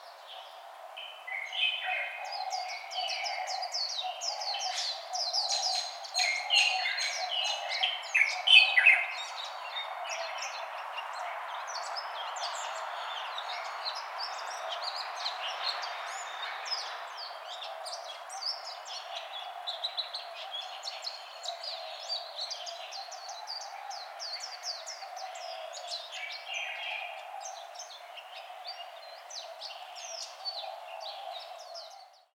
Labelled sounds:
Swinhoe's White-eye (Zosterops simplex)
- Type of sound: dawn song